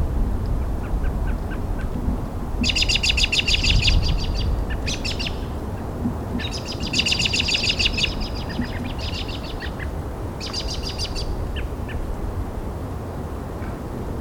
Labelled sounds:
American Robin (Turdus migratorius)
- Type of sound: call